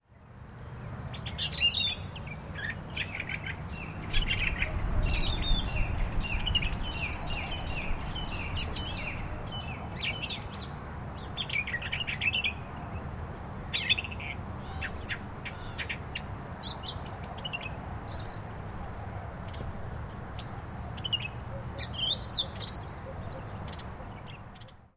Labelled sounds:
Song Thrush (Turdus philomelos)
- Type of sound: song
- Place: Lulu Island, Abu Dhabi, United Arab Emirates
- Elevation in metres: 0
- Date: 2016-02-19 09:30